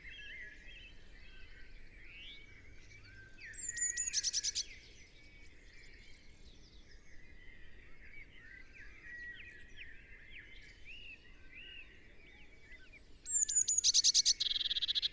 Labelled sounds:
Eurasian Blue Tit (Cyanistes caeruleus)
- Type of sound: call